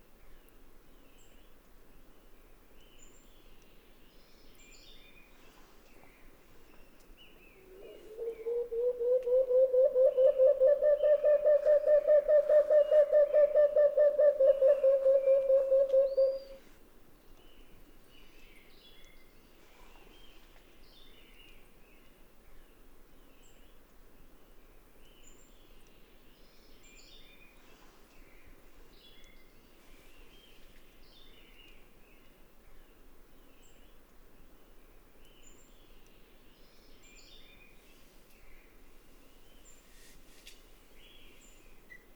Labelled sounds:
Chestnut-throated Huet-huet (Pteroptochos castaneus)
- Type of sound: song